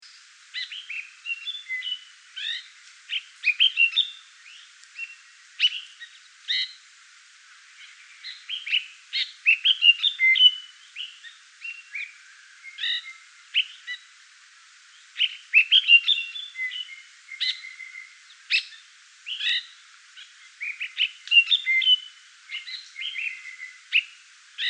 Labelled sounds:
Chestnut Bulbul (Hemixos castanonotus)
- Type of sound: song
- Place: Tam Dao, Vietnam